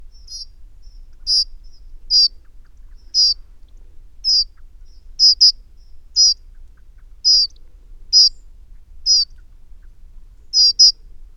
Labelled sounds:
Dunnock (Prunella modularis)
- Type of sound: call
- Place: Ryedale District (near West Lutton), North Yorkshire, England, United Kingdom
- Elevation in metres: 100
- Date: 2009-11-28 07:30
- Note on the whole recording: Dunnock calls ... not filtered ... parabolic